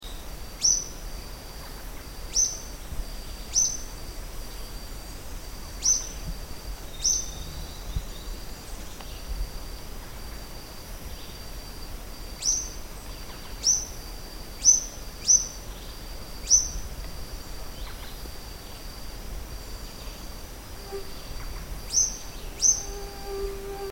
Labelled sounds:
Grey Elaenia (Myiopagis caniceps)
- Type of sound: call
- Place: RPPN Rio das Lontras, Águas Mornas, Santa Catarina, Brazil
- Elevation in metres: 500
- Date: 2009-02-05